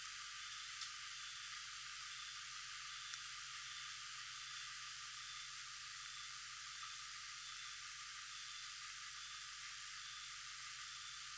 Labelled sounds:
Gavrogo Bush-cricket (Rhacocleis crypta)
- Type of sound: calling song